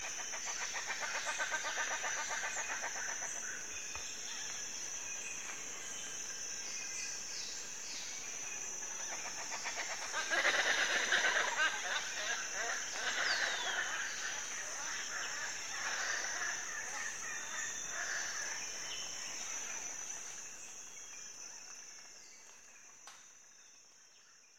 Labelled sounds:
Piping Hornbill (Bycanistes fistulator)
- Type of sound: call
- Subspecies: fistulator
- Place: Forêt classée de Yapo, Lagunes District, Ivory Coast
- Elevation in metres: 70
- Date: 2020-01-17 08:30